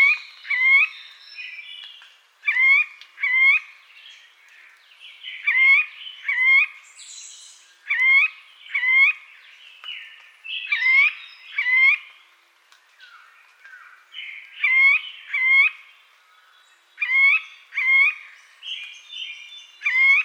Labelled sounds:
Ruddy Foliage-gleaner (Clibanornis rubiginosus)
- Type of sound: call